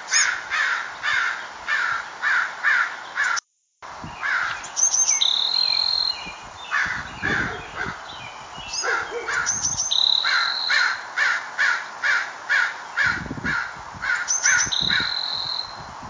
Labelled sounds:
Bewick's Wren (Thryomanes bewickii)
- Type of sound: song